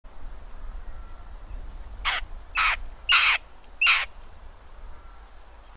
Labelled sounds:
Black-winged Kite (Elanus caeruleus)